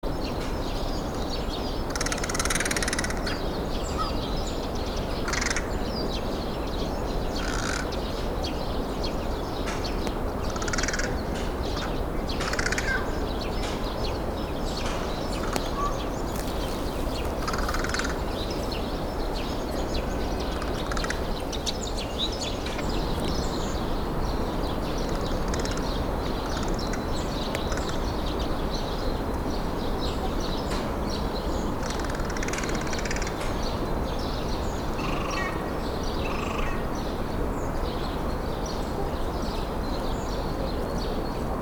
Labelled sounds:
Hooded Crow (Corvus cornix)
- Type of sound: call, song
- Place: Cheboksary, gorod Cheboksary, Chuvashia, Russian Federation
- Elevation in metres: 150
- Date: 2014-03-12 08:30